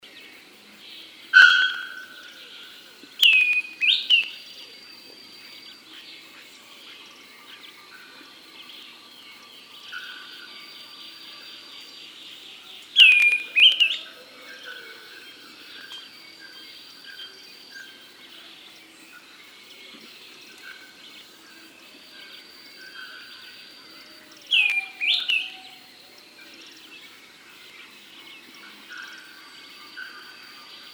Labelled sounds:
Greenish Schiffornis (Schiffornis virescens)
- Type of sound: song
- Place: Itanhaem. Chacaras Bopiranga, Brazil
- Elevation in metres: 20
- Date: 2001-10-03 05:57